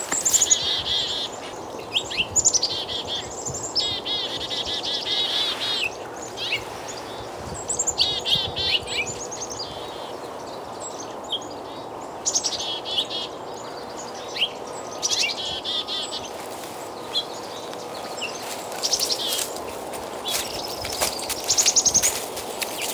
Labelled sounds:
Black-capped Chickadee (Poecile atricapillus)
- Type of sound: call
- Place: Old St Vrain Rd, Boulder Cty, CO, United States
- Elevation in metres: 1700
- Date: 2022-02-06 11:05
- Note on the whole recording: Natural vocalizations of three individuals moving about Cottonwood Trees near running water